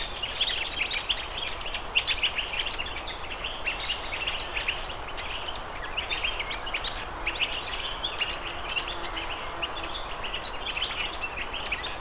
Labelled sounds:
Grey Silky-flycatcher (Ptiliogonys cinereus)
- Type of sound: call
- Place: Cerro San Felipe (La Cumbre), Oaxaca, Mexico
- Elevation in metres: 2600
- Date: 2001-03-21 11:00
- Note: ID certainty 100%. (Archiv. tape 125 side B track 11 seq. B)